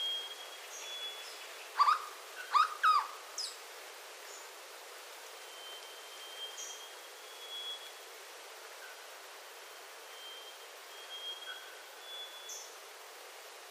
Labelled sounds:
Hooded Berryeater (Carpornis cucullata)
- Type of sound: song
- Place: Macaé de Cima, Nova Friburgo, RJ, Brazil
- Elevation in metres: 950
- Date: 2015-08-24 10:00